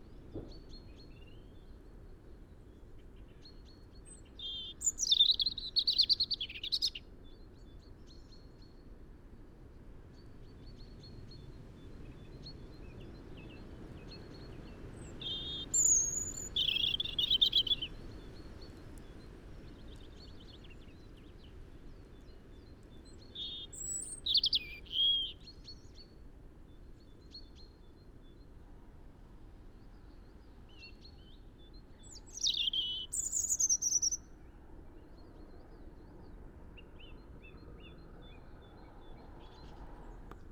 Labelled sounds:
European Robin (Erithacus rubecula)
- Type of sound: song